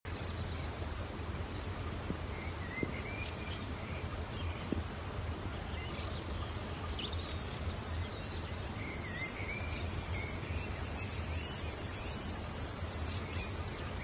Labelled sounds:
Common Grasshopper Warbler (Locustella naevia)
- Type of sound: song
- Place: Grimstad øst, Hareid kommune, Møre og Romsdal, Norway
- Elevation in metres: 20
- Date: 2020-06-10 01:00